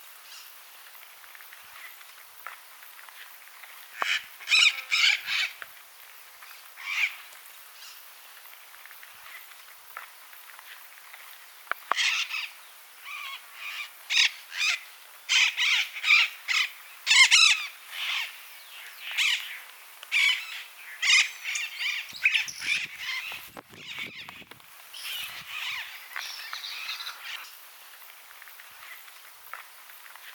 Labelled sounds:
Blue-crowned Parakeet (Thectocercus acuticaudatus)
- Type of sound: call
- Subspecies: haemorrhous
- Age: adult
- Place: Canudos, Canudos, Bahia, Brazil
- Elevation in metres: 380
- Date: 2022-03-22 16:00
- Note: Calls from small group perched at top of distant palm trees